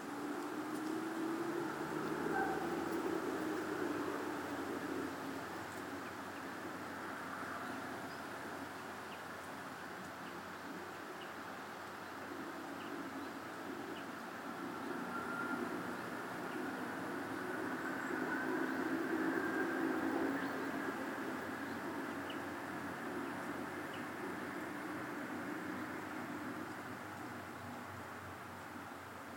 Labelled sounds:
Eurasian Nuthatch (Sitta europaea)
- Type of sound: call